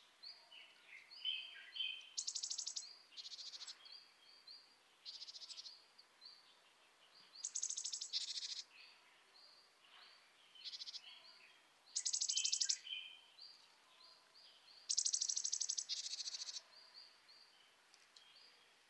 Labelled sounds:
Great Tit (Parus major)
- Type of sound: call